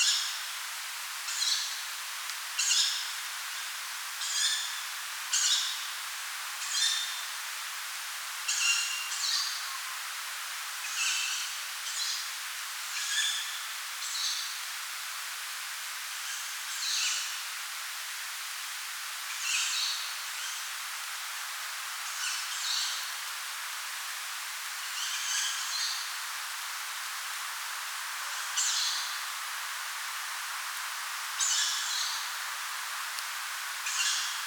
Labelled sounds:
Tawny Owl (Strix aluco)
- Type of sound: begging call